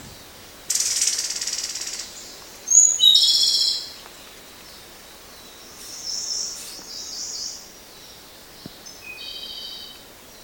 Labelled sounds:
Japanese Robin (Larvivora akahige)
- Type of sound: song
- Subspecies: tanensis
- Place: Miyake, Tokyo, Japan
- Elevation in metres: 60
- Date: 2013-06-17 10:30